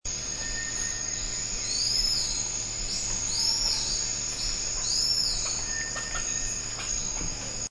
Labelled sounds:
Double-toothed Kite (Harpagus bidentatus)
- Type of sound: call
- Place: Belo Monte, right bank of Rio Xingu, Pará, Brazil
- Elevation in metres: 100
- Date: 2008-04-13 07:00
- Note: Not seen. Canopy, in land forest